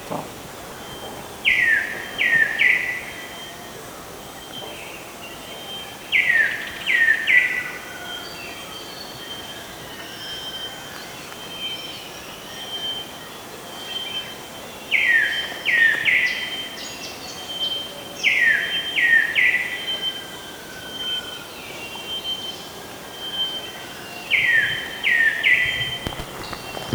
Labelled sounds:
African Emerald Cuckoo (Chrysococcyx cupreus)
- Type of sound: song
- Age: adult
- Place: Kakamega Forest Reserve, Kenya
- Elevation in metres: 1600
- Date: 2023-06-05 07:00